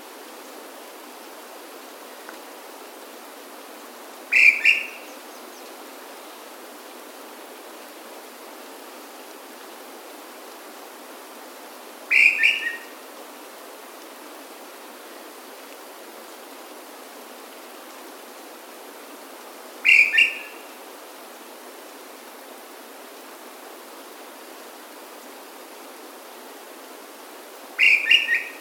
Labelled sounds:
Brown Tinamou (Crypturellus obsoletus)
- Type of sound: short song